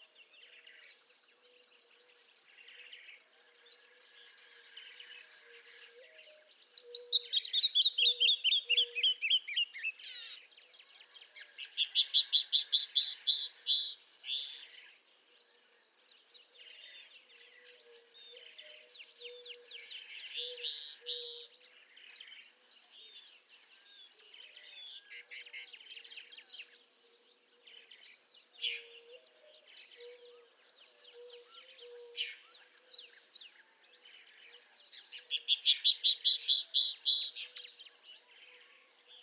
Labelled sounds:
Canyon Wren (Catherpes mexicanus)